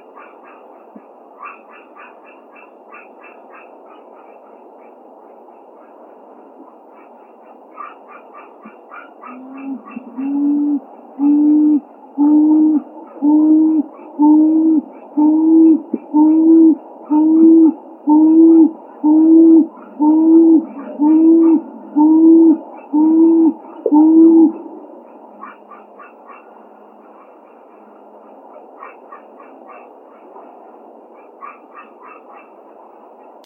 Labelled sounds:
Papuan Frogmouth (Podargus papuensis)
- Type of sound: song